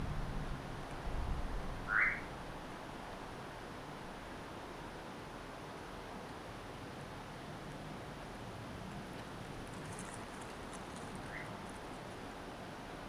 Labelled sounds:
European Nightjar (Caprimulgus europaeus)
- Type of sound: NFC, Nocturnal Flight Call, flight call
- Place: Rochefort, Charente-Maritime, Nouvelle-Aquitaine, France
- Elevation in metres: 0
- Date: 2019-05-17 02:00